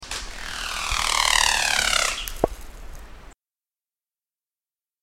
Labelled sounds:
Highland Guan (Penelopina nigra)
- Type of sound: wing noise
- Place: Mexico, Chiapas El Triunfo
- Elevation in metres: 1900
- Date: 2012-02-26